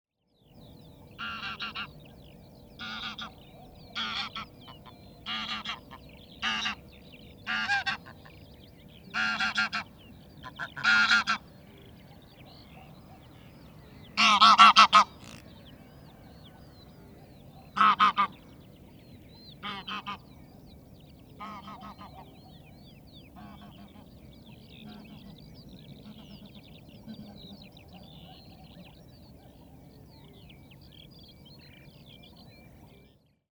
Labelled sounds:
Greylag Goose (Anser anser)
- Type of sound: call, flight call, wings
- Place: Masovian Voivodeship, Poland
- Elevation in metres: 110
- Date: 2020-04-23 10:00